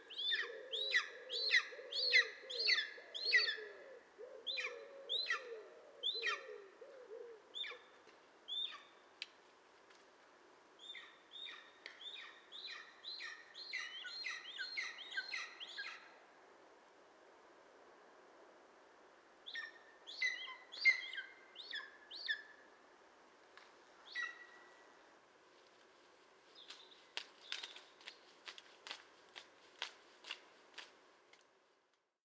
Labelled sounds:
Golden Eagle (Aquila chrysaetos)
- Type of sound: begging call